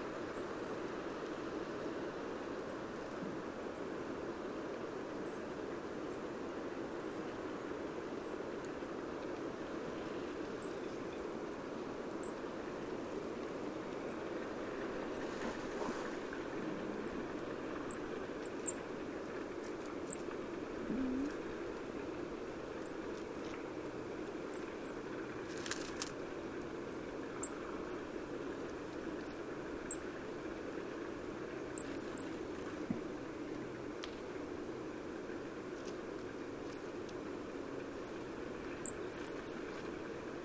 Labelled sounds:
Goldcrest (Regulus regulus)
- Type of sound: call